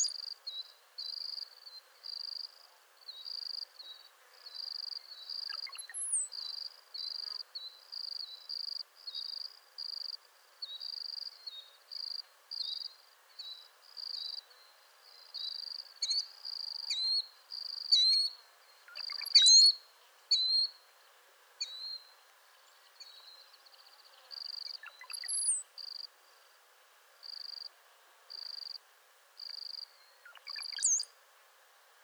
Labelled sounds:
Brown-headed Cowbird (Molothrus ater)